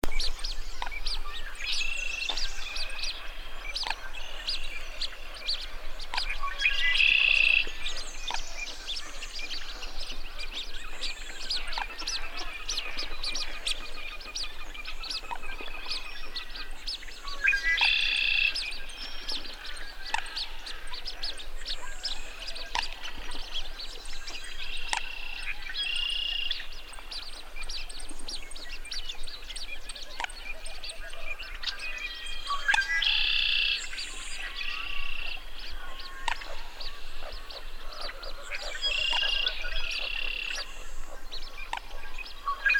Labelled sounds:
Blåvingeand (Anas discors)
- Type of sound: call
- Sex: male
- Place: 3 km south of Fishing Lake, SK, Canada
- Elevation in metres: 3
- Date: 2013-05-19 06:31
- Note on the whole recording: male head bobbing/lowering in presence of female as it gave peep calls Recorded on a Marantz PMD661 recorder using a Sennheiser ME66 microphone